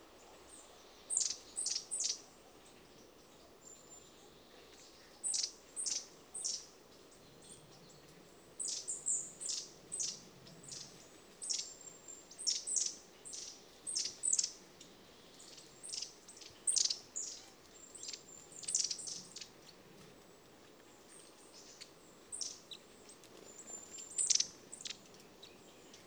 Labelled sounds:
Long-tailed Tit (Aegithalos caudatus)
- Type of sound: call
- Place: Galez, Hautes-Pyrénées, Occitanie, France
- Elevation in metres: 460
- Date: 2022-08-21 09:22